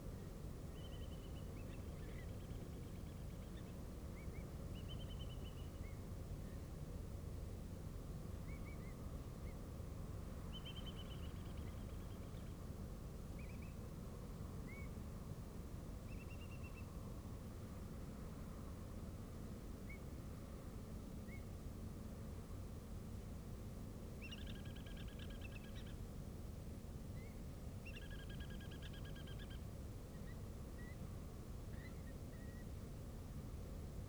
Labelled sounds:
Eurasian Whimbrel (Numenius phaeopus)
- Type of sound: nocturnal flight call
- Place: Arrondissement de Boulogne-sur-Mer (near Ambleteuse), Pas-de-Calais, Hauts-de-France, France
- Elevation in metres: 30
- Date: 2023-08-19 01:30